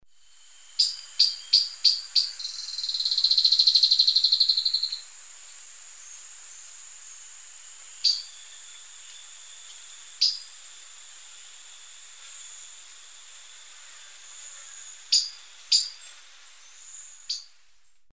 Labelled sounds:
Streaked Tuftedcheek (Pseudocolaptes boissonneautii)
- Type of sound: song
- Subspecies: boissonneautii
- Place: Pichincha: Tandayapa ridge 3 km SSW Tandayapa, Ecuador
- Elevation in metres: 2250